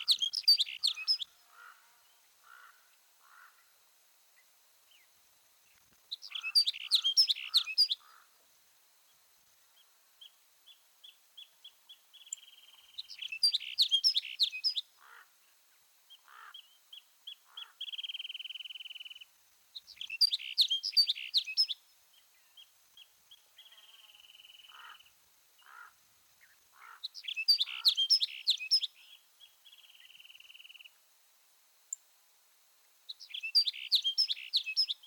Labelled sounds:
Bell's Sparrow (Artemisiospiza belli)
- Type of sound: song